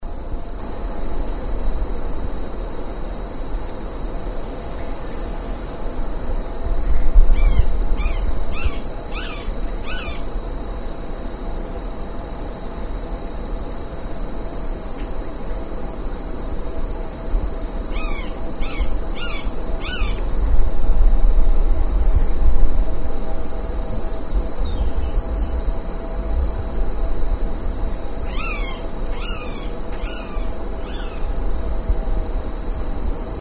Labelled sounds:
Roadside Hawk (Rupornis magnirostris)
- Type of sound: song
- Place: FARALLON DE MEDINA, Colombia
- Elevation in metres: 1700
- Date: 2009-09-15 07:00